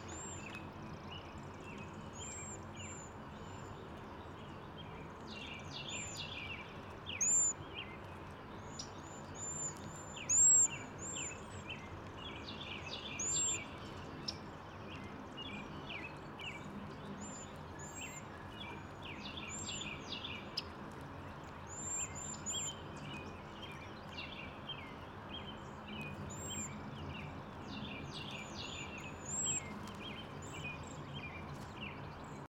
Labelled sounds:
Cedar Waxwing (Bombycilla cedrorum)